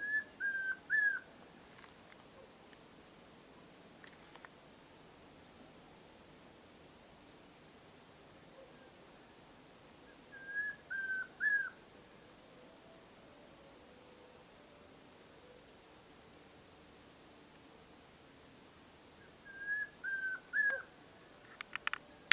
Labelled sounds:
Chestnut-crowned Antpitta (Grallaria ruficapilla)
- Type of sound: song